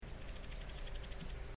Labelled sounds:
Eurasian Siskin (Spinus spinus)
- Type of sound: call
- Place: Quendale, Shetland Islands, Scotland, United Kingdom
- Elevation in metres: 10
- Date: 2021-10-05 11:30